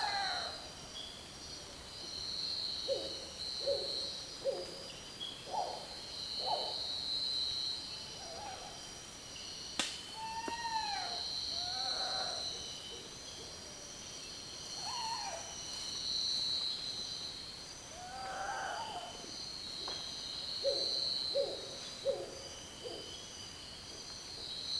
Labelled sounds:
Mottled Owl (Strix virgata)